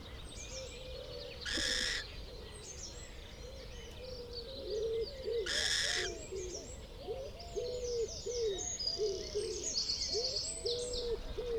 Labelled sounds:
Little Owl (Athene noctua)
- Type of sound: call